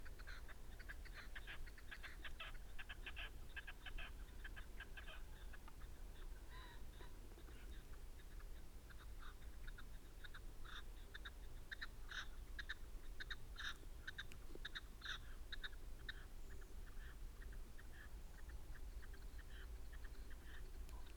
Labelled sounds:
Red-legged Partridge (Alectoris rufa)
- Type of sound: call
- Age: adult
- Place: Ryedale District(near Helperthorpe), North Yorkshire, England, United Kingdom
- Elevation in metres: 80
- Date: 2020-12-31 08:12
- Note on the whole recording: Red-legged partridge call ... dpa 4060s in parabolic to MixPre3 ... not edited ... background noise